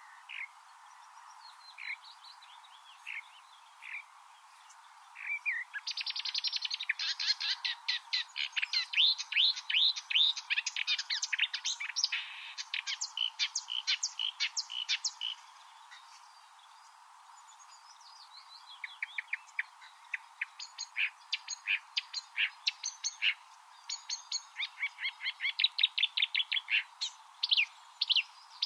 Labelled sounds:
Marsh Warbler (Acrocephalus palustris)
- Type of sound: song